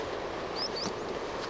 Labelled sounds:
European Rock Pipit (Anthus petrosus)
- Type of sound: doubled call, flight call
- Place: Île-de-Sein, Finistère, Bretagne, France
- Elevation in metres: 0
- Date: 2020-09-04 08:00